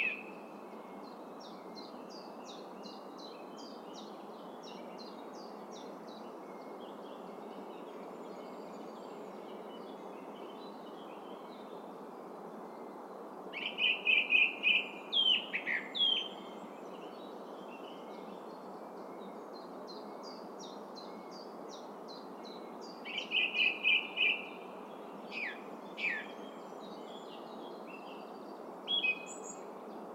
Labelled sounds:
Song Thrush (Turdus philomelos)
- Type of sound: song